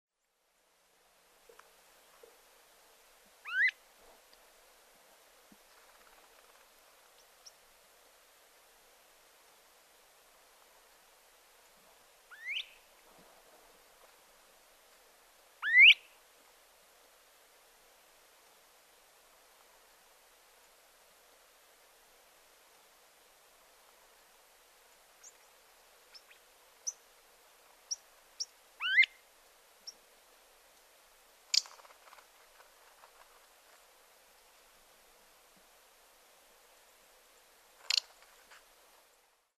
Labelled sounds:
LeConte's Thrasher (Toxostoma lecontei)
- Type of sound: call
- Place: Corn Creek, Clark, Nevada, United States
- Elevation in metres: 900
- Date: 2013-02-11 17:46